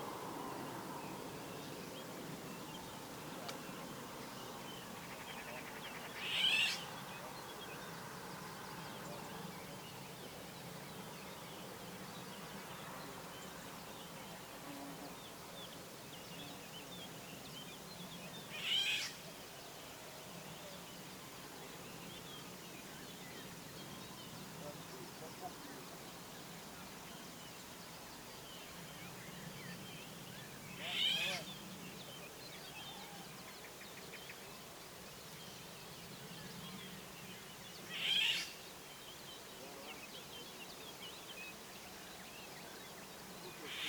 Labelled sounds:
Eurasian Golden Oriole (Oriolus oriolus)